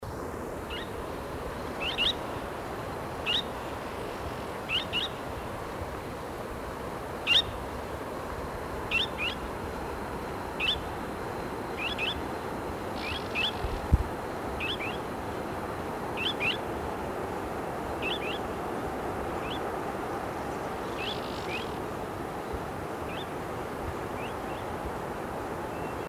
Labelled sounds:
Barred Parakeet (Bolborhynchus lineola)
- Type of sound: flight call
- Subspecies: tigrinus
- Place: Zamora-Chinchipe: Reserva Tapichalaca, Ecuador
- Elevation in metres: 2450
- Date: 2005-08-31 10:30
- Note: 2 birds. Upper montane forest